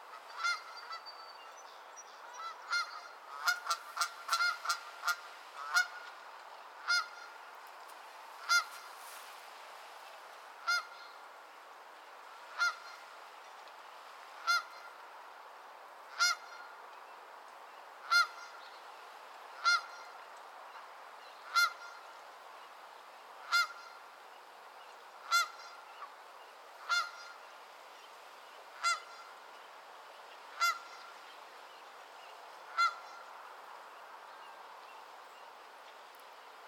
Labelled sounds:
Canada Goose (Branta canadensis)